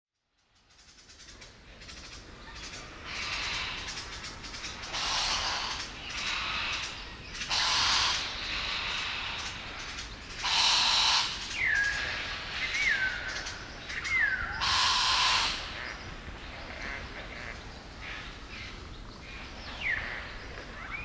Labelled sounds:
Satin Bowerbird (Ptilonorhynchus violaceus)
- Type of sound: call
- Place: Enfield State Forest, New South Wales, Australia
- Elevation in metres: 1100
- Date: 2020-06-25 16:00
- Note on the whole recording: Many birds feeding on fruiting trees and calling